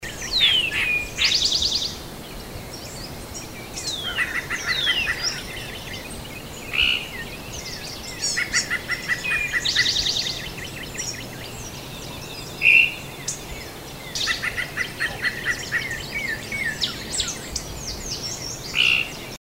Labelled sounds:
Yellow-breasted Chat (Icteria virens)
- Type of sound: song
- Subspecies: virens
- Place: Seven Islands Wildlife Refuge, Knoxville, Tennessee, United States
- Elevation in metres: 150
- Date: 2011-05-01